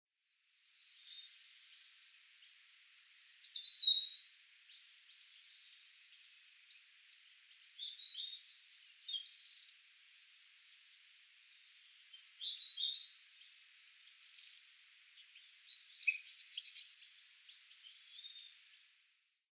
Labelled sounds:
Bar-tailed Treecreeper (Certhia himalayana)
- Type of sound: call
- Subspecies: yunnanensis
- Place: Wu Wei Temple, Dali, Yunnan, China
- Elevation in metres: 2300
- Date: 2021-07-18 08:00